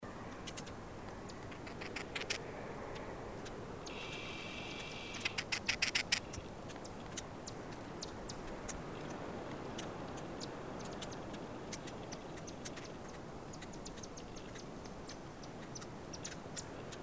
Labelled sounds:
Cactus Wren (Campylorhynchus brunneicapillus)
- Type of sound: call
- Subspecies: anthonyi
- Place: Punta Estrella, Baja California, Mexico
- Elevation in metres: 0
- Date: 2008-05-08
- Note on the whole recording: variety of hesitant calls, almost song, etc., from same family group as other cuts; For the separation of anthonyi from couesi, see Rea, Amadeo. 1983. Once a River. Univ. of Arizona Press at p. 206 (a division that fits with a major biogeographic divide), and for Cactus Wren subspecies in the southwest in general, see Rea and Weaver 1990. The Taxonomy, Distribution, and Status of Coastal California Cactus Wrens. Western Birds 21(3): 81-126. These are used by, for instance, Unitt, Phillip. 2004. San Diego Bird Atlas at p. 413, and that Allan Phillips came to accept anthonyi (Monson and Phillips 1981. Annotated Checklist of the Birds of Arizona, 2nd ed. Univ. of Arizona Press at p. 128)